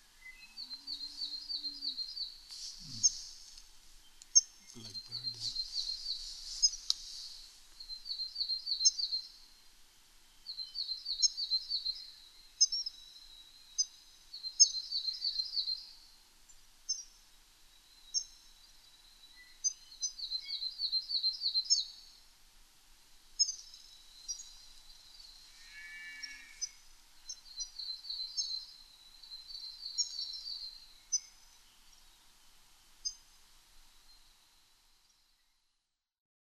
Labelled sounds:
Eversmann's Redstart (Phoenicurus erythronotus)
- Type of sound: call